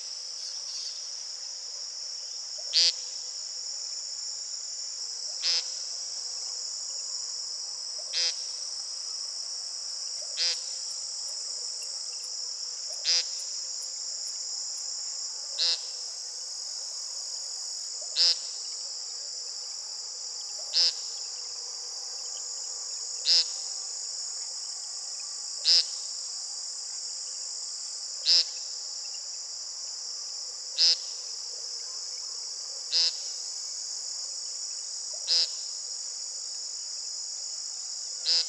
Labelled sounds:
American Woodcock (Scolopax minor)
- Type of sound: song